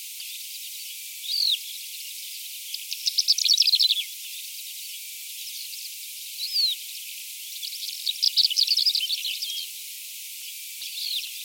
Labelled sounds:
Greater Short-toed Lark (Calandrella brachydactyla)